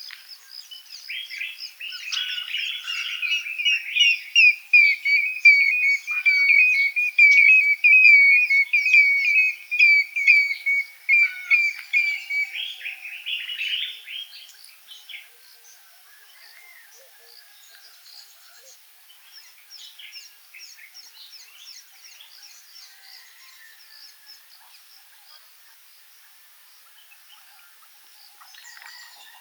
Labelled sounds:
African Grey Hornbill (Lophoceros nasutus)
- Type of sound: song